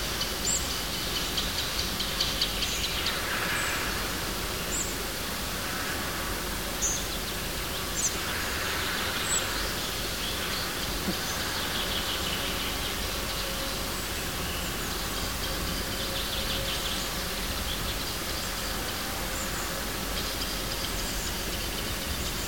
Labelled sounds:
Green Sandpiper (Tringa ochropus)
- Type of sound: Call
- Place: Andersvedjedjupet, Uppland, Sweden
- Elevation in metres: 0
- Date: 2008-06-16 6:30
- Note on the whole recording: Warning